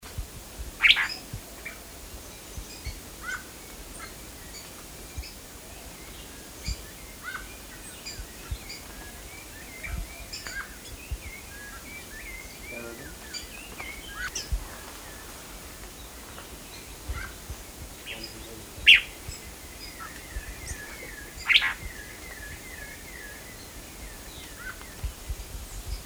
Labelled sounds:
Olivaceous Elaenia (Elaenia mesoleuca)
- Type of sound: song
- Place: Itatiaia National Park. Agulhas Negras road, Brazil
- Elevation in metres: 2100
- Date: 1997-11-06 11:46